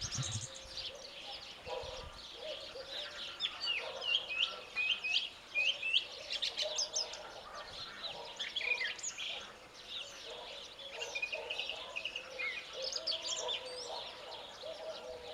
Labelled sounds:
Song Thrush (Turdus philomelos)
- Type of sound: song